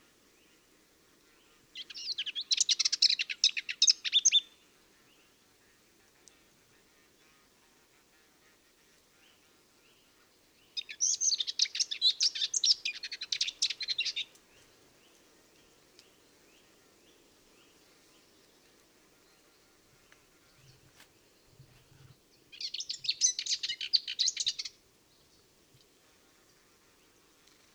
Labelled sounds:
Eastern Subalpine Warbler (Curruca cantillans)
- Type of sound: song
- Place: Arrondissement de Prades (near Arboussols), Pyrénées-Orientales, Occitanie, France
- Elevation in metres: 550
- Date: 2021-03-28 10:48